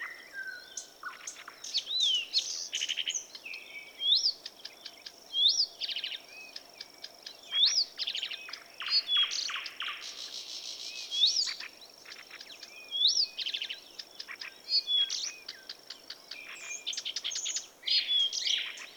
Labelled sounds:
Blyth's Reed Warbler (Acrocephalus dumetorum)